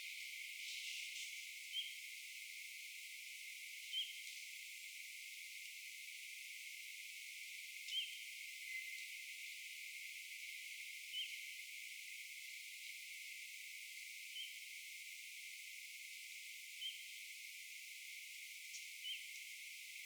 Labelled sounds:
Little Ringed Plover (Charadrius dubius)